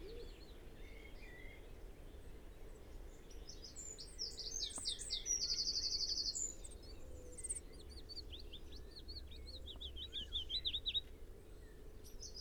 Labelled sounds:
Willow Warbler (Phylloscopus trochilus)